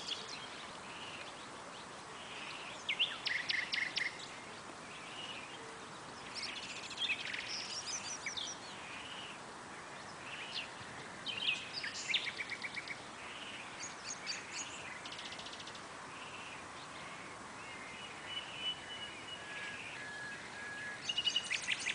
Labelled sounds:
Common Nightingale (Luscinia megarhynchos)
- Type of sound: song